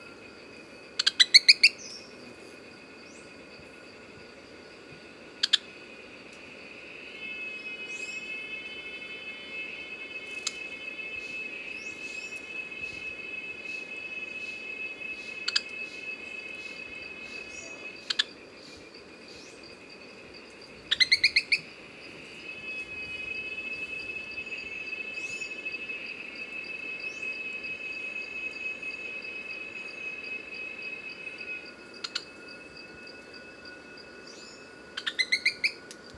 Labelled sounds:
Buff-breasted Tody-Tyrant (Hemitriccus mirandae)
- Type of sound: call, song
- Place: Areia, Areia, Paraíba, Brazil
- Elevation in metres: 600
- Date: 2023-03-12 11:30